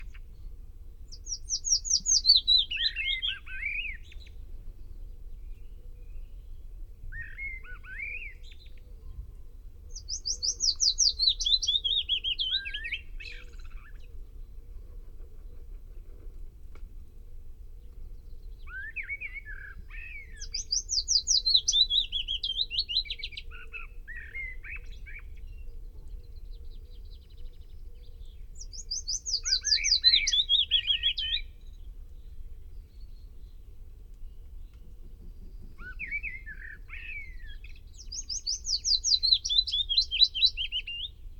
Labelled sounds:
Willow Warbler (Phylloscopus trochilus)
- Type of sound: song
- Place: Ryedale District (near West Lutton), North Yorkshire, England, United Kingdom
- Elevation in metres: 100
- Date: 2009-04-23 06:30